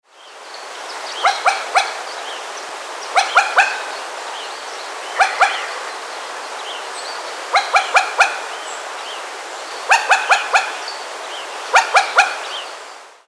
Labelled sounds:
Black-throated Huet-huet (Pteroptochos tarnii)
- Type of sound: song
- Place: Argentina PN Lanin-Lago Quillen, Neuquen, Argentina
- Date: 2004-01-31